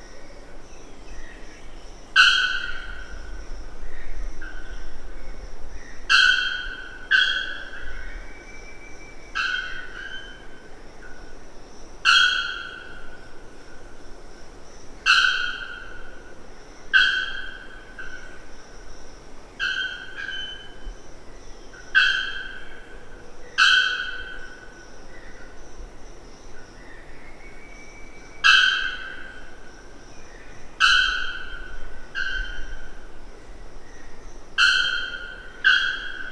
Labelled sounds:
Bare-throated Bellbird (Procnias nudicollis)
- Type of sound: song